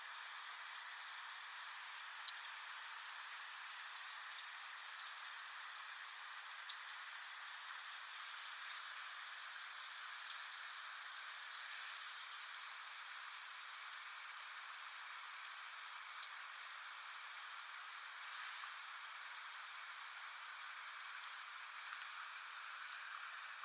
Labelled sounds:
Long-tailed Tit (Aegithalos caudatus)